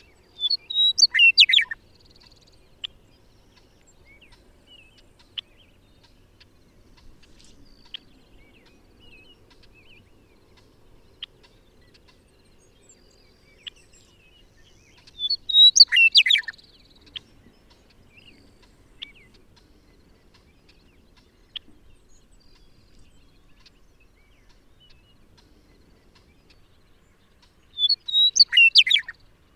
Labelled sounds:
Western Meadowlark (Sturnella neglecta)
- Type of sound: song